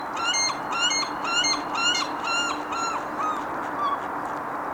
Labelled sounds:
Glaucous-winged Gull (Larus glaucescens)
- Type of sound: call, long calls
- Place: Burnaby Lake Regional Park, British Columbia, Canada
- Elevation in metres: 10
- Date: 2019-11-11 09:00